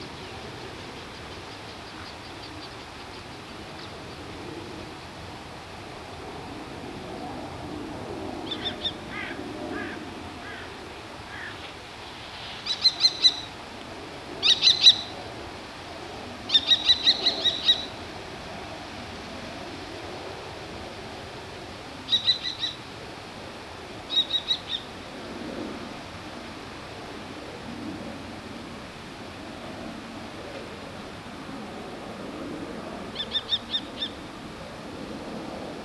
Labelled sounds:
Common Kestrel (Falco tinnunculus)
- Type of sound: call